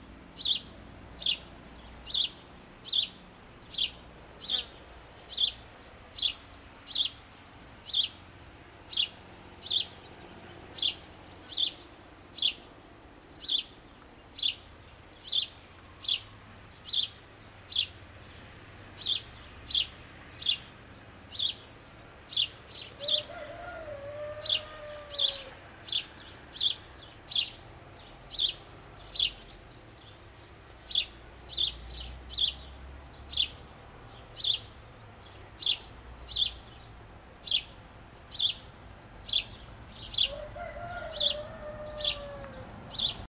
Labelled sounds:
House Sparrow (Passer domesticus)
- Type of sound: song